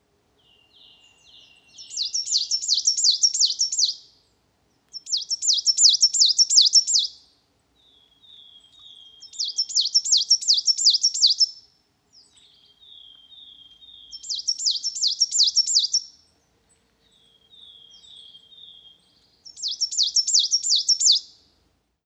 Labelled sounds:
Coal Tit (Periparus ater)
- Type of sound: song
- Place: Bådahällan, Umeå Municipality, Västerbotten County, Sweden
- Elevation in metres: 0
- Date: 2023-02-01 08:00
- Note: SNR 57 dB (ISO/ITU)